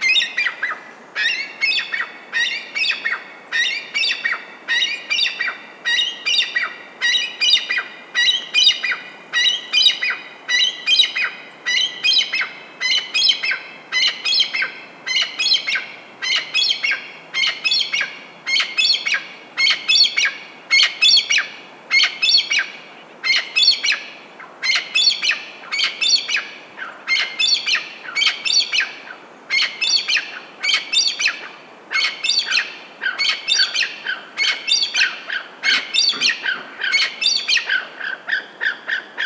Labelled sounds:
Verreaux's Monal-Partridge (Tetraophasis obscurus)
- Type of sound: song